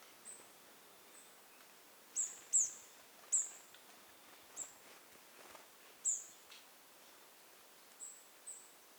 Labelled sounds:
Olive-backed Pipit (Anthus hodgsoni)
- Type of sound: call
- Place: Doi Suthep-Pui NP, Thailand
- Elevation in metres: 1700
- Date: 2018-11-27 12:11